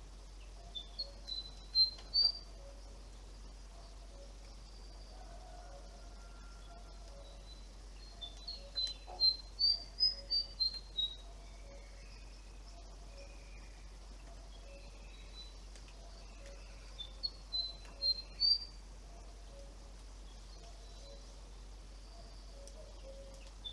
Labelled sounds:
White-throated Fantail (Rhipidura albicollis)
- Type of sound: song